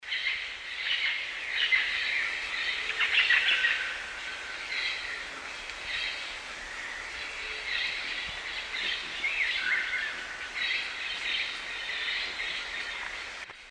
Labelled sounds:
Pileated Parrot (Pionopsitta pileata)
- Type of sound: flight call
- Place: Reserva Ecológica de Guapiaçu, RJ, Brazil
- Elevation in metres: 50
- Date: 2008-08-27 11:00